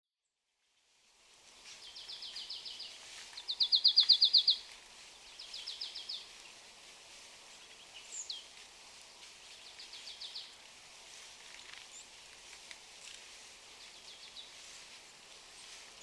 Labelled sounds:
Marsh Tit (Poecile palustris)
- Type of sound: song
- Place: Schleinikon, Baden District, Zürich, Switzerland
- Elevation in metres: 850
- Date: 2016-12-30 13:00